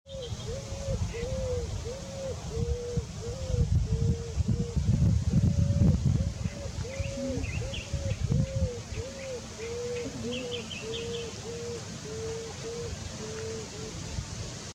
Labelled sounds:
Atoll Fruit Dove (Ptilinopus coralensis)
- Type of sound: song
- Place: Avatoru, Îles Tuamotu, The Tuamotu and Gambier Islands, France
- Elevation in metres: 0
- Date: 2018-10-23 09:30
- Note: Around the green lagoon